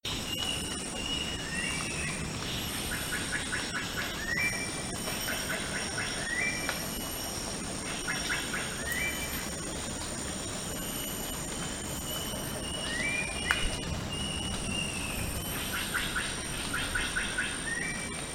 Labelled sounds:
Changeable Hawk-Eagle (Nisaetus cirrhatus)
- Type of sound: call
- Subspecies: limnaeetus
- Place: Ayer Hitam Forest Reserve, Puchong, Selangor, Malaysia
- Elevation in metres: 50
- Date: 2021-04-22 12:28